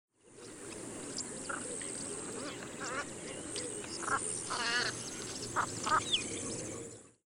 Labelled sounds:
Squacco Heron (Ardeola ralloides)